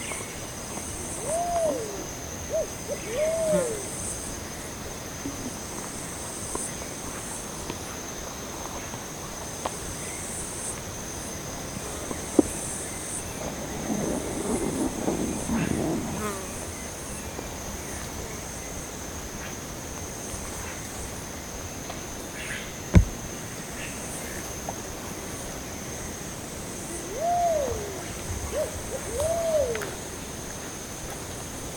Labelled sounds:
Pale-vented Pigeon (Patagioenas cayennensis)
- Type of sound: song
- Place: PP Urugua-i, Misiones, Argentina
- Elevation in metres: 320
- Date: 2018-12-01 18:30